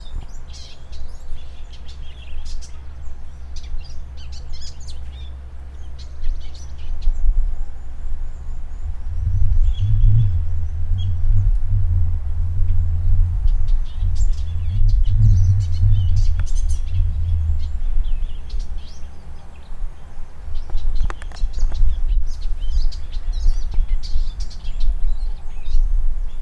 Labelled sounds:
Western Olivaceous Warbler (Iduna opaca)
- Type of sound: song
- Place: Kombo North, West Coast Region, Gambia
- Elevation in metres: 30
- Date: 2016-03-15 9:30